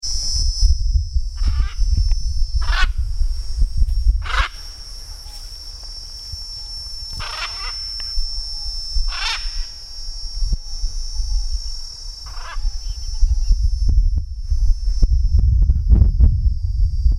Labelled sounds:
Blue-and-yellow Macaw (Ara ararauna)
- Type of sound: flight call
- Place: Iporá, State of Goiás, Brazil
- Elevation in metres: 600
- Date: 2015-08-21 09:45
- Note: A group flying over IF's school farm. In the company of Iago Bueno Magalhães and Ruan Henrique Silveira Martins